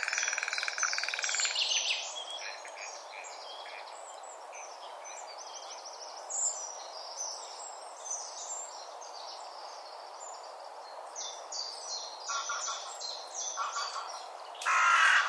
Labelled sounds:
Carrion Crow (Corvus corone)